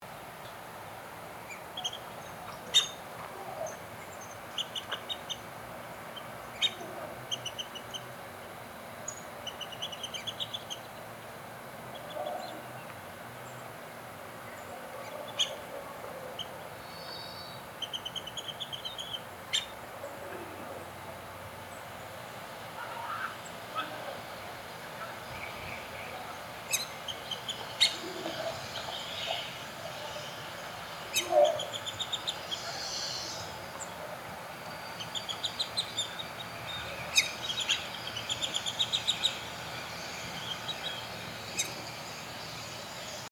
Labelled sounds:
West Indian Whistling Duck (Dendrocygna arborea)
- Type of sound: call
- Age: adult
- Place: Melia Cayo Coco, Ciego de Ávila, Cuba
- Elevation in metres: 0
- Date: 2023-01-20 17:00
- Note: About 10m away on roof of a condo in a bay. Seemed to be alarm twitters due to my proximity